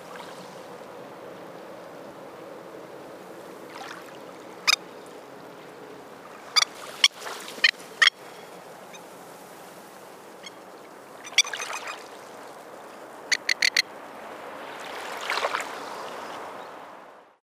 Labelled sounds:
Masked Lapwing (Vanellus miles)
- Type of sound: call